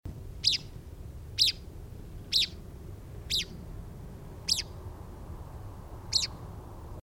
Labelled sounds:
Richard's Pipit (Anthus richardi)
- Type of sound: flight call
- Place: Voksa, Möre og Romsdal, Norway
- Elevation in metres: 17
- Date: 2011-11-09